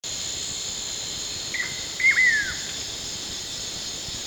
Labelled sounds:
Malaysian Eared Nightjar (Lyncornis temminckii)
- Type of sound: song
- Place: Pasoh Forest Reserve, Negeri Sembilan, Malaysia
- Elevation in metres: 90
- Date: 1984-08-06 19:45
- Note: Two or three birds flying around at dusk at edge of forest